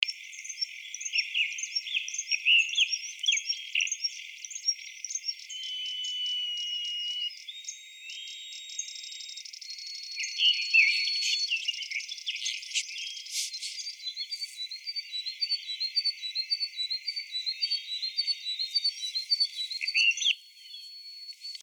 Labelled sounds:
Hume's Bush Warbler (Horornis brunnescens)
- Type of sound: song
- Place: Mandala Pass, Arunachal Pradesh, India
- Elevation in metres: 3000
- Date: 2012-04-20 11:30
- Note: This cut has been filtered to remove talking